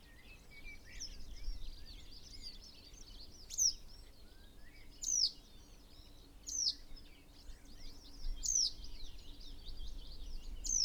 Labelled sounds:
Western Yellow Wagtail (Motacilla flava)
- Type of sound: call, flight call, song
- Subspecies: flavissima
- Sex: male
- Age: adult
- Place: Ryedale District (near Helperthorpe), North Yorkshire, England, United Kingdom
- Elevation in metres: 80
- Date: 2010-04-26 07:14
- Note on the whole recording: Yellow wagtail call ... song ... dpa 4060s to Zoom H5 ... not filtered ... background noise ... taken from extended recording ... mics clipped to twigs